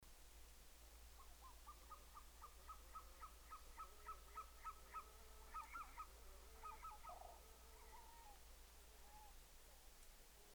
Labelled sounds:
Greater White-fronted Goose (Anser albifrons)
- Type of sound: call
- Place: Akcja Siemianowka Bird Ringing Station (near Siemianowka), Podlaskie Voivodeship, Poland
- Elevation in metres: 150
- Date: 2020-10-31 18:00